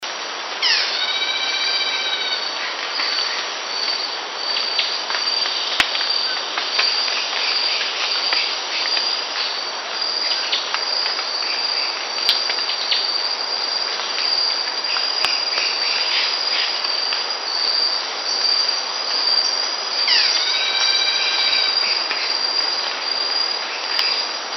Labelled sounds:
McConnell's Flycatcher (Mionectes macconnelli)
- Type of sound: song
- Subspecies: macconnelli
- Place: 5km north of Pres. Figueiredo, AM, Brazil
- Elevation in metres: 100
- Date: 2006-02-04 11:15